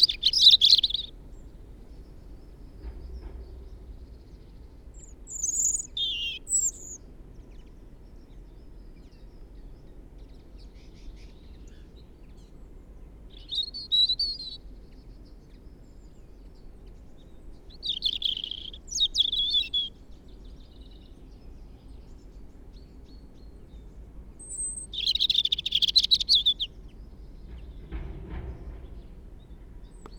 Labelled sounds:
European Robin (Erithacus rubecula)
- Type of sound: song